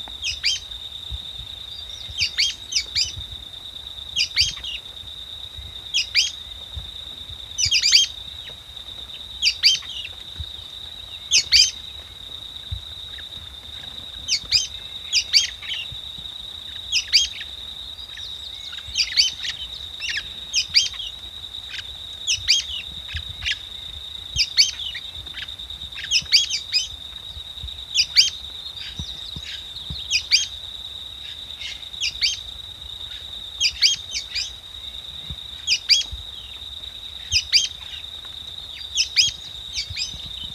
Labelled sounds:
Sooty-fronted Spinetail (Synallaxis frontalis)
- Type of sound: duet